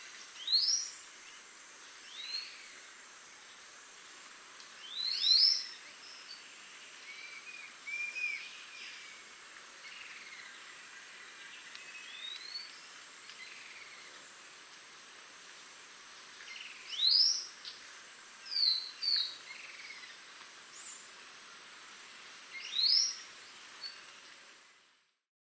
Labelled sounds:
Wire-tailed Manakin (Pipra filicauda)
- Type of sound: call